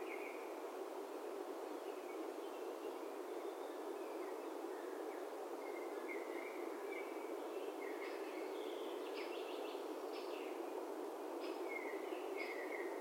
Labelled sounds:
European Robin (Erithacus rubecula)
- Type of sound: song